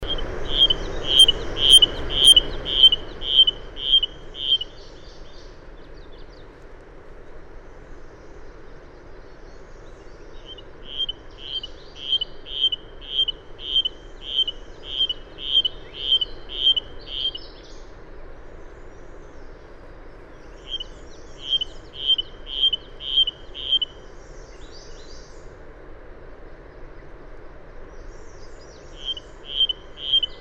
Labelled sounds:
Sichuan Bush Warbler (Locustella chengi)
- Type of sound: song
- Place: Longcanggou, Sichuan, China
- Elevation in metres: 1800
- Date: 2014-06-10 06:00
- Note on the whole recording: Sonogram also checked with ca pitch between 2-4 kHz, lower pithed than in mandelli. Also secondary note close to principal note in pitch. Highamp part long and straight pitch in principal note, all suitable for chengi according to article by Alström et al: Integrative taxonomy of the Russet Bush Warbler Locustella mandelli complex reveals a new species from central China